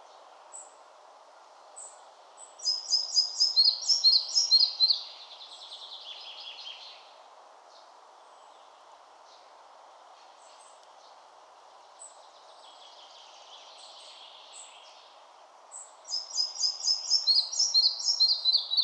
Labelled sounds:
Red-breasted Flycatcher (Ficedula parva)
- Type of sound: song